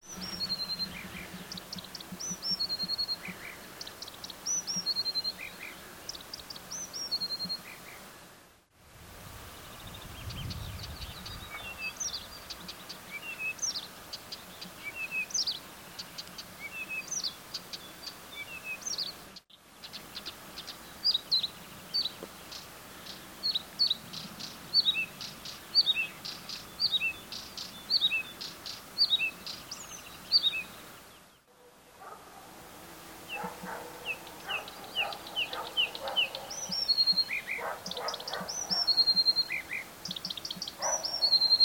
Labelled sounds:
Blyth's Reed Warbler (Acrocephalus dumetorum)
- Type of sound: song
- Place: Ytterberg, Härjedalen, Jämtlands län, Sweden
- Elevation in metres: 460
- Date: 2017-06-17 10:20